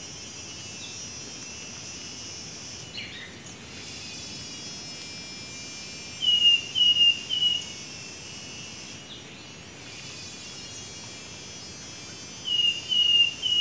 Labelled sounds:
Recurve-billed Bushbird (Clytoctantes alixii)
- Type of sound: song
- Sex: male
- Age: adult
- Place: Cerro Murrucucú, Vereda El Diamante, Cordoba, Colombia
- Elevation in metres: 900
- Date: 2023-02-23 08:30
- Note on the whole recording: A male calling from a dense bamboo patch in pre-montane forest close to Coca plantations